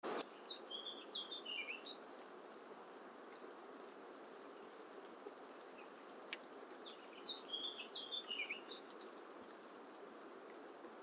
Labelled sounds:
Eurasian Blackcap (Sylvia atricapilla)
- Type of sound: song
- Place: Augsburg, Siebentischwald, east of past Behringer Hof, Germany
- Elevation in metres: 500
- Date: 2017-07-23 05:00